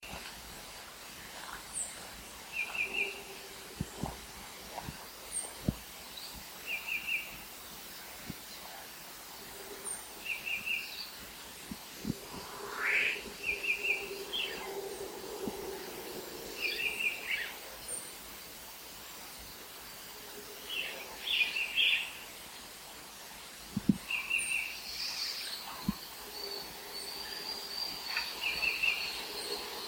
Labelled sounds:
Green Shrike-Vireo (Vireolanius pulchellus)
- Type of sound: song
- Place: Pipeline road - begin, Panama
- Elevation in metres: 70
- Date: 2015-03-28 10:00